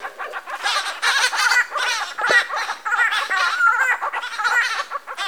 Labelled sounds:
Grey-crowned Babbler (Pomatostomus temporalis)
- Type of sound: song
- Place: Ndalir, Wasur NP, Indonesia
- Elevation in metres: 6
- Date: 2019-08-25 16:21